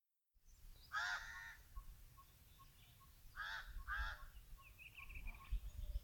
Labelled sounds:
Pied Crow (Corvus albus)
- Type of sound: call
- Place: Bombali, Northern Province, Sierra Leone
- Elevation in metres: 100
- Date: 2018-08-07 15:00